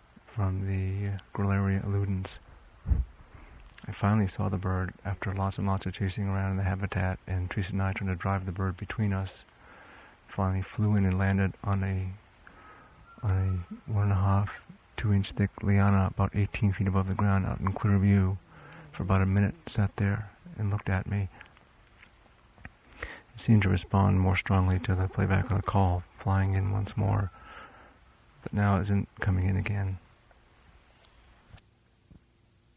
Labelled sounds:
Elusive Antpitta (Grallaria eludens)